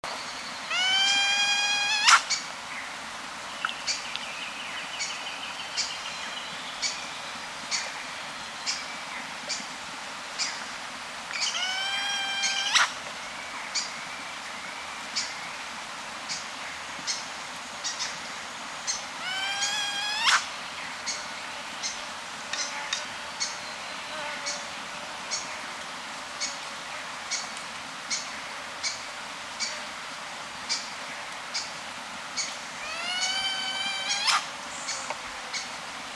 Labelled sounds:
White-throated Woodcreeper (Xiphocolaptes albicollis)
- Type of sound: call
- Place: Road to Pedra do Baú, Campos do Jordão, SP, Brazil
- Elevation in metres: 1700
- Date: 2002-04-03 05:59
- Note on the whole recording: montane forest - had been singing just before